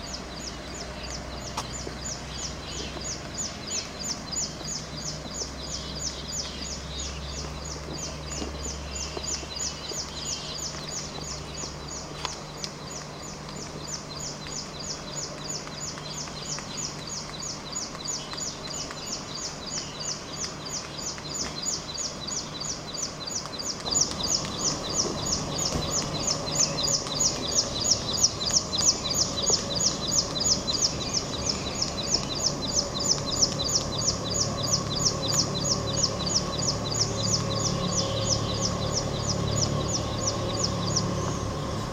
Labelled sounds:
Sao Tome Prinia (Prinia molleri)